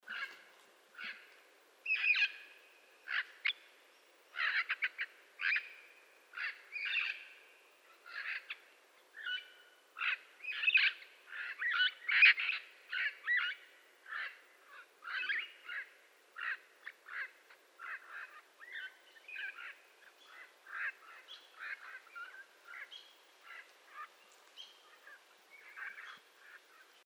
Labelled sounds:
Lilac-crowned Amazon (Amazona finschi)
- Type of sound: call
- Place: Rancho Santa Barbara, Sonora, Mexico
- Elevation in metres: 1300
- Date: 2016-03-23 06:45
- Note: different pair in flight (No 2)